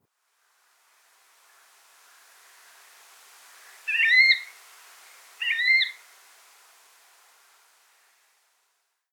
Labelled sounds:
Little Grebe (Tachybaptus ruficollis)
- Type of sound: call, nocturnal flight call
- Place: Arnhem, Arnhem, Gelderland, Netherlands
- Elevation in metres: 10
- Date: 2019-06-04 01:34